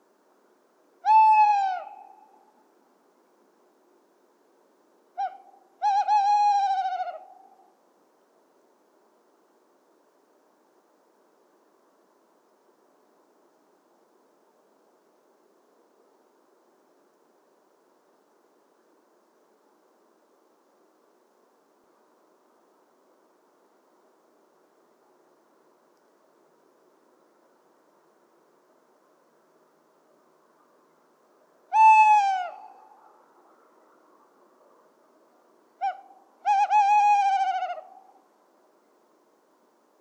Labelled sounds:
Tawny Owl (Strix aluco)
- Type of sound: song
- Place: Degernäs, Umeå, Västerbottens län, Sweden
- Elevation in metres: 10
- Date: 2018-04-25 00:00
- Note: Time interval between calls shortened